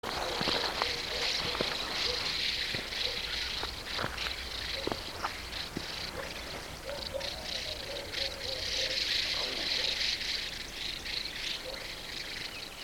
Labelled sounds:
Siberian House Martin (Delichon lagopodum)
- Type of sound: call, flight call, song
- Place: Khonuu, Momskiy Natsional'nyy Ulus, Respublika Sakha (Yakutiya), Russian Federation
- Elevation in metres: 200
- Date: 2021-06-03 22:00